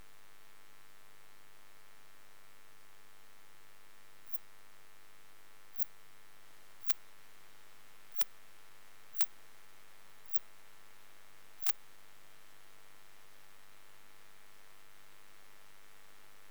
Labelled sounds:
Pink Bright Bush-cricket (Poecilimon roseoviridis)
- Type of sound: calling song
- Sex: male
- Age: adult
- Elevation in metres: 350
- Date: 2005-07-04
- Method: studio recording
- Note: original filename: PORV0501_250.wav, 4 specimens together